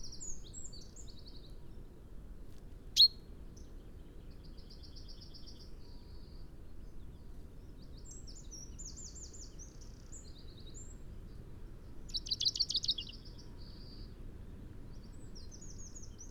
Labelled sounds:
Common Chaffinch (Fringilla coelebs)